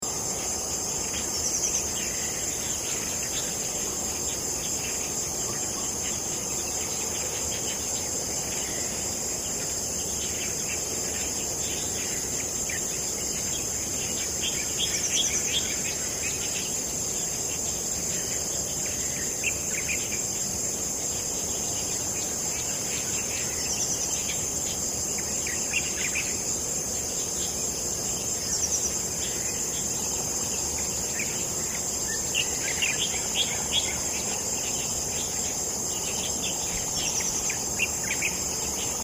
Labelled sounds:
White-bellied Erpornis (Erpornis zantholeuca)
- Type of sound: song
- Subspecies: griseiloris
- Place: Fongde Village, Shanshang Township, Tainan County, Taiwan
- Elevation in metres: 40
- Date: 2013-07-02 07:00